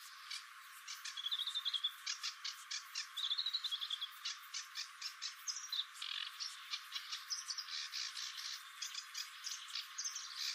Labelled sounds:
Sedge Warbler (Acrocephalus schoenobaenus)
- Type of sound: song